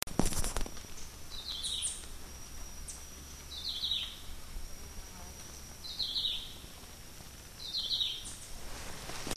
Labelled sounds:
Rufous-naped Greenlet (Pachysylvia semibrunnea)
- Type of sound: song
- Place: Cerro de la Paz, nr. Serrania de los Yariguies, mun. Zapatoca Santande, Colombia
- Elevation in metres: 1300
- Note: Former mystery 896